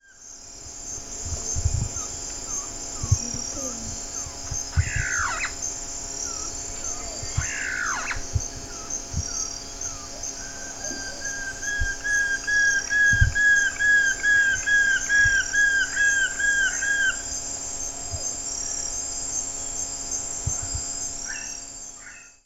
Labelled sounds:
Black-throated Antshrike (Frederickena viridis)
- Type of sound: call, song
- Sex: female
- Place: Close to Ramal do Pau Rosa, Manaus, Amazonas, Brazil
- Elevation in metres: 100
- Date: 2017-10-28 07:00